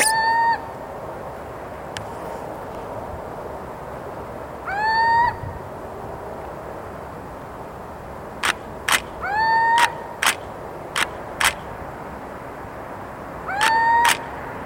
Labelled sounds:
Little Owl (Athene noctua)
- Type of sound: call